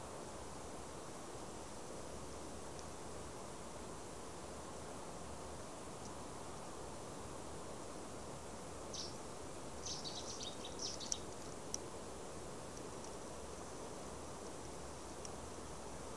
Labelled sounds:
Cetti's Warbler (Cettia cetti)
- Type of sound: song